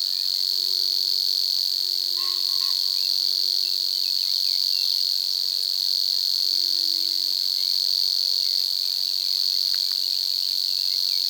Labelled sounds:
Savi's Warbler (Locustella luscinioides)